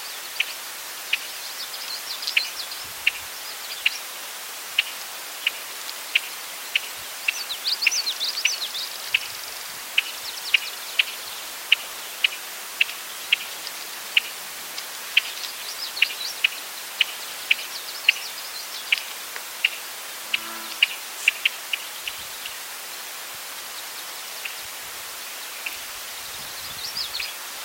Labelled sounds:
Red-winged Blackbird (Agelaius phoeniceus)
- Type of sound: call